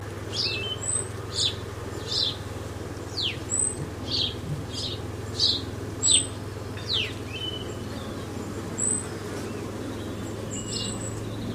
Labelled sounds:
European Golden Plover (Pluvialis apricaria)
- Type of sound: call
- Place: St Mary's, Isles of Scilly, England, United Kingdom
- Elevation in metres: 10
- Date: 2017-10-06 07:15